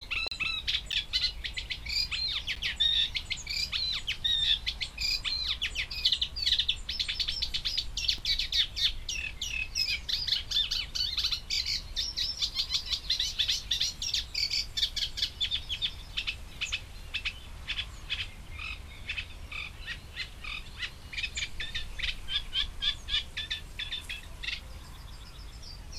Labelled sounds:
Eurasian Reed Warbler (Acrocephalus scirpaceus)
- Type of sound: song
- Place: Oder-Spree (near Tauche), Brandenburg, Germany
- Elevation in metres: 40
- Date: 2014-05-31 07:03